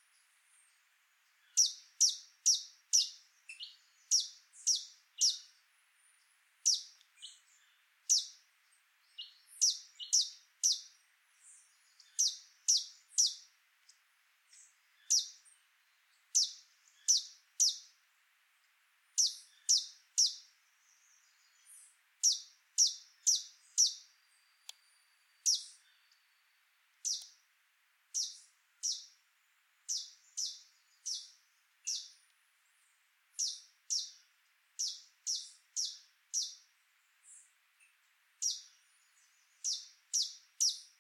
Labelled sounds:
Brown Violetear (Colibri delphinae)
- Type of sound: song